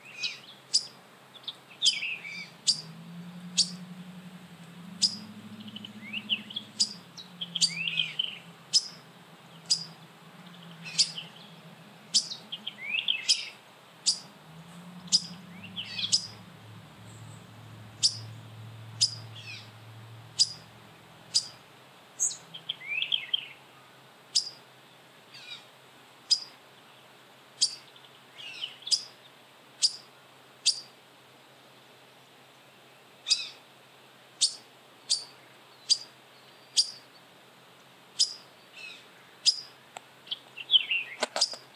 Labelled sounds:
Northern Waterthrush (Parkesia noveboracensis)
- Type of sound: call
- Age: adult
- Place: Avon Park Air Force Range, Avon Park, Polk County, Florida, United States
- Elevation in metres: 20
- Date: 2022-03-27 08:38
- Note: Natural call notes of a passing migrant Recorded on Motorola Edge using Dolby On; edited with Audacity: high- and low-pass filters